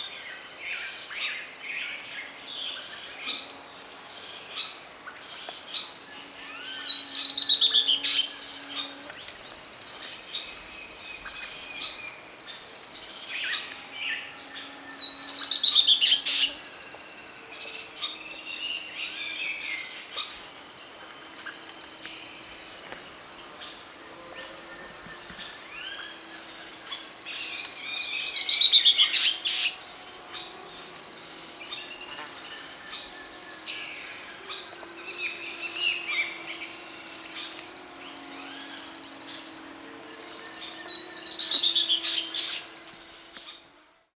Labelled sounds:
Bertoni's Antbird (Drymophila rubricollis)
- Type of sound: song